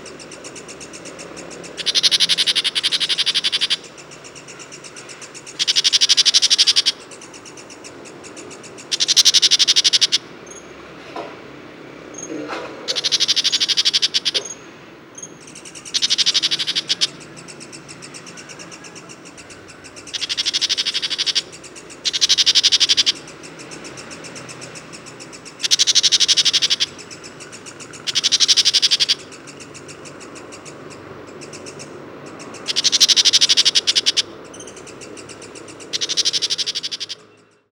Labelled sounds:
Burmese Shrike (Lanius collurioides)
- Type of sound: alarm call